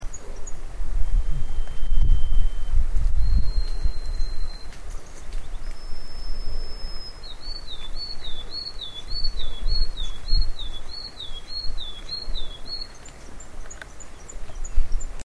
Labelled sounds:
Hume's Bush Warbler (Horornis brunnescens)
- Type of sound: song
- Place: Namling, Bhutan
- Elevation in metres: 2000
- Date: 2011-07-04 10:15